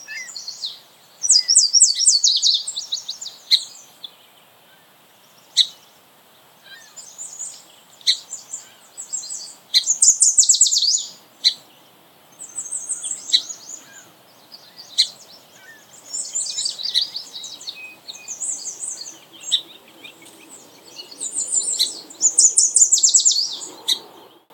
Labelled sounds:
American Yellow Warbler (Setophaga aestiva)
- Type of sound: song